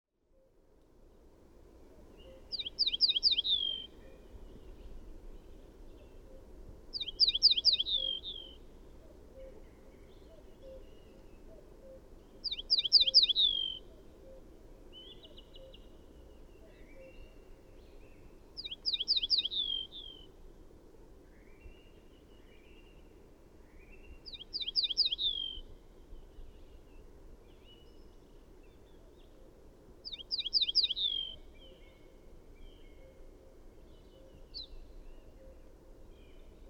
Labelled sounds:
Ortolan Bunting (Emberiza hortulana)
- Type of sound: alarm call, song
- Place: Luleå Municipality, Norrbottens län, Sweden
- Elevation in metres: 140
- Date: 2019-05-19 21:50